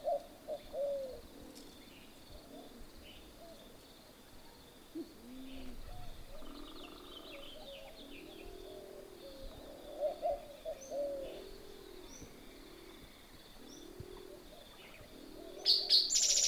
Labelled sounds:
Spotted Towhee (Pipilo maculatus)
- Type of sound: song